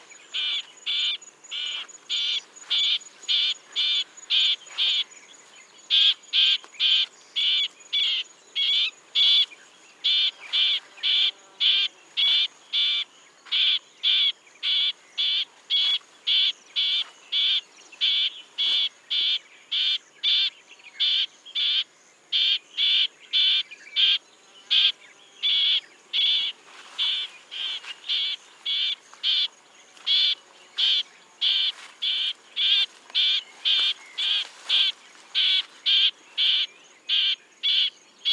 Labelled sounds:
Chinese Grassbird (Graminicola striatus)
- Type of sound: alarm call, call
- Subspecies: sinicus
- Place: Robin's Nest, New Territories, Hong Kong, China
- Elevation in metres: 460
- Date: 2010-04-22 08:00
- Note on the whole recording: One in dense tall grass. 12dB HP 700Hz